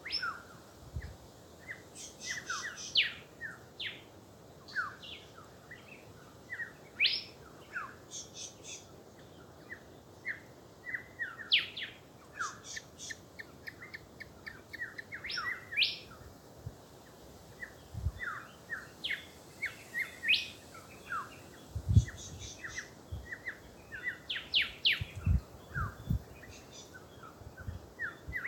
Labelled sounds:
Mangrove Golden Whistler (Pachycephala melanura)
- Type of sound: dawn song